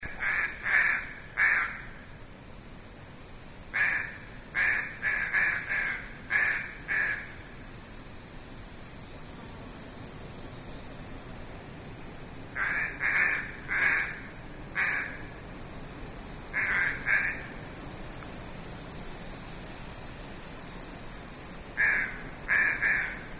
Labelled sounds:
Slender-billed Crow (Corvus enca)
- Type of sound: call
- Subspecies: celebensis
- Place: Sulawesi: nr Molino, Lompobattang Mts, Indonesia
- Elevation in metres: 1180
- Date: 2011-08-27 09:50